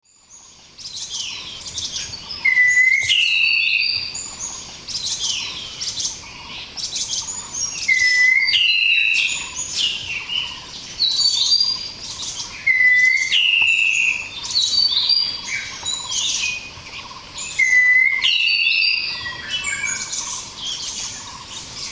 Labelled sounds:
Marbled Wren-Babbler (Turdinus marmoratus)
- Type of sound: song
- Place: Maxwell Trail, Fraser's Hill, Malaysia
- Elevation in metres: 1200
- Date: 2019-06-16 08:45